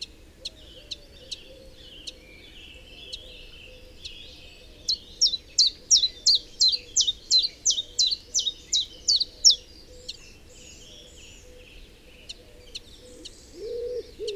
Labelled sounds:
Common Chiffchaff (Phylloscopus collybita)
- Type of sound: song